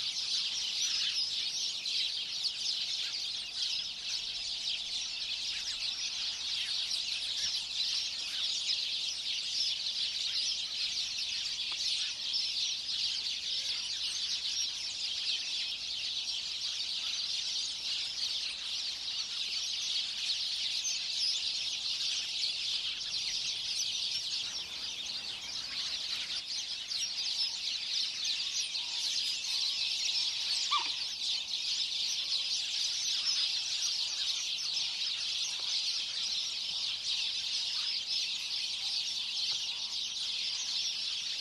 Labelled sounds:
Spanish Sparrow (Passer hispaniolensis)